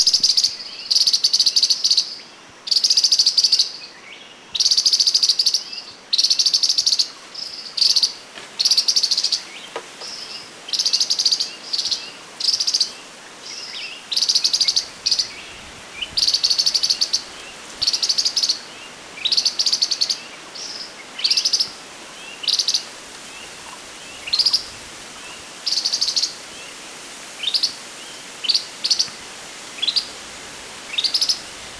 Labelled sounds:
Brown-cheeked Fulvetta (Alcippe poioicephala)
- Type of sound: call
- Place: Tambon Mae Tho, Amphoe Mueang Tak, Chang Wat Tak, Thailand
- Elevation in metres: 950
- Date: 2014-03-08 08:30
- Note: One in bamboo, along steep trail to Ton Krabak Yai, through tall primary forest with bamboo